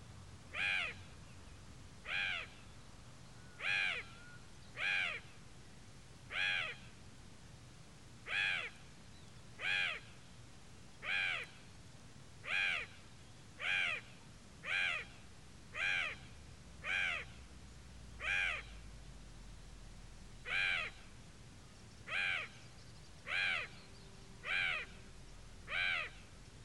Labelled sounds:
Northern Raven (Corvus corax)
- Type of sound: call